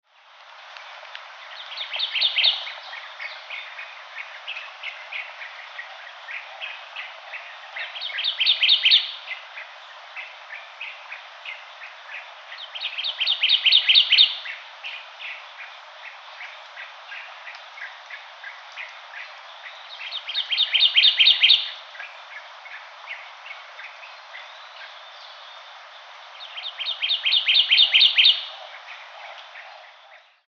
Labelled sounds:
Evergreen Forest Warbler (Bradypterus lopezi)
- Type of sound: song
- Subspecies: mariae
- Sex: male
- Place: Gatwamba Forest, Kenya
- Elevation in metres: 2300
- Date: 2015-11-02 10:50
- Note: Bird singing from dense understory of tree ferns (Cyathea) near stream